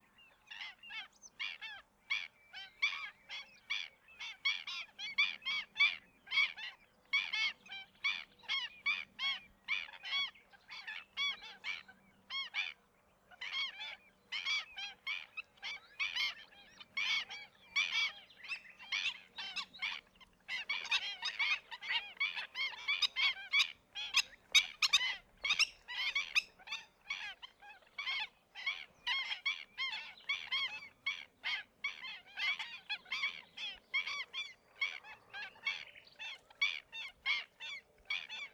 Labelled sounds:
Black-winged Stilt (Himantopus himantopus)
- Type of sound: call
- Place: Marsilly, Charente-Maritime, Aquitaine Limousin Poitou-Charentes, France
- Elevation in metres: 0
- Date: 2016-04-13 09:00